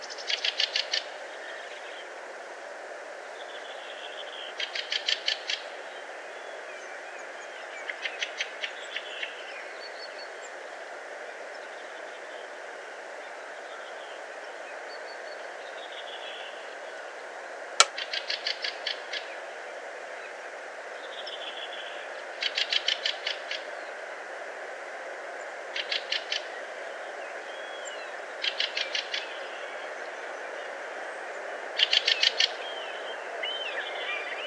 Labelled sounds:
Fieldfare (Turdus pilaris)
- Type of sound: call
- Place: Hansmyra, Norway
- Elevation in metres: 90
- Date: 2013-05-12 00:30
- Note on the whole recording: Telinga LS-10 PIP stereo Zoom H4n in platform in spruceforest. Filtered 250Hz